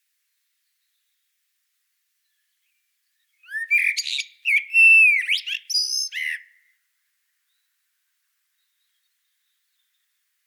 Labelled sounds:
Common Blackbird (Turdus merula)
- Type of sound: song